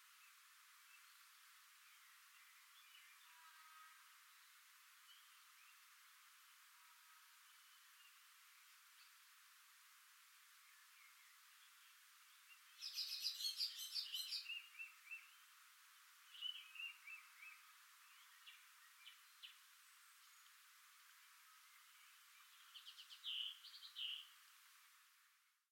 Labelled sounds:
Song Thrush (Turdus philomelos)
- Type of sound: song